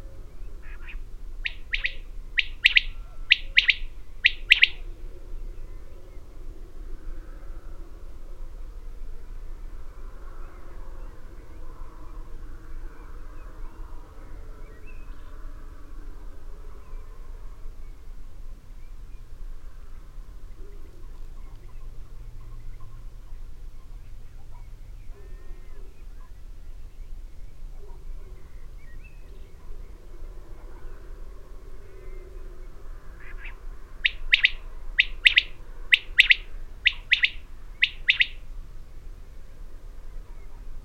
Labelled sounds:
Common Quail (Coturnix coturnix)
- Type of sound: call